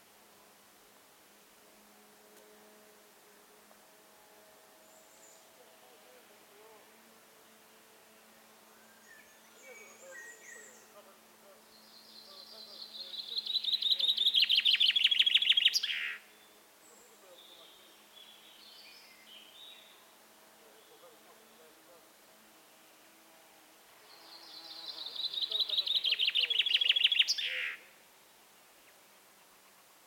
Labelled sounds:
Common Chaffinch (Fringilla coelebs)
- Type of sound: song